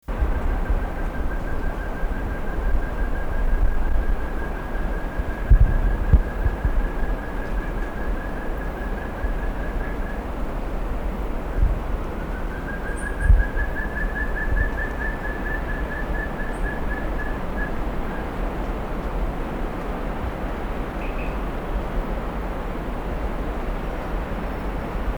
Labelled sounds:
Barred Antthrush (Chamaeza mollissima)
- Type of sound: song
- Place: Ecuador Reserva Tapichalaca, Valladolid, Zamora-Chinchipe, Ecuador
- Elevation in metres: 2500
- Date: 2005-04-05